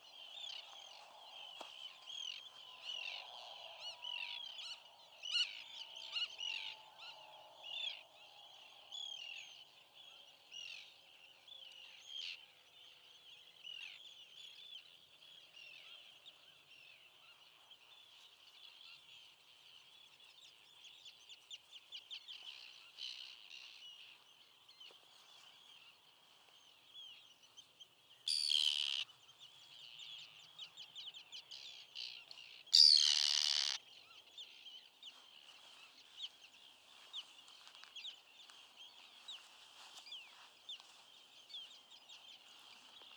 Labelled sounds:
Arctic Tern (Sterna paradisaea)